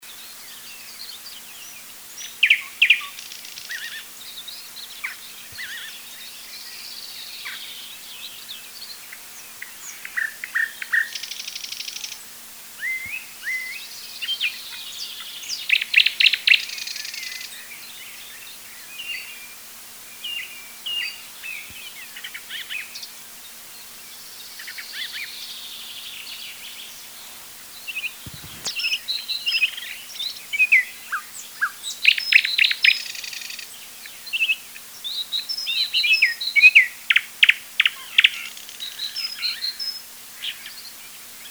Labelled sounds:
Thrush Nightingale (Luscinia luscinia)
- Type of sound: song
- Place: Hallands Väderö, Sweden
- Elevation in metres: 5
- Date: 2016-05-16 14:15